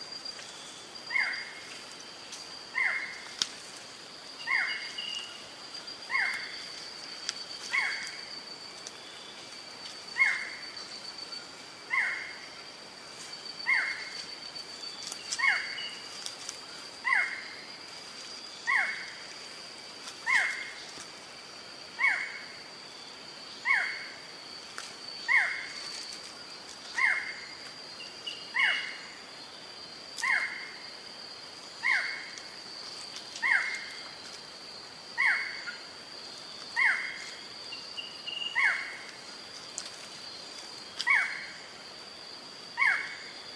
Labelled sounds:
Barred Forest Falcon (Micrastur ruficollis)
- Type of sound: song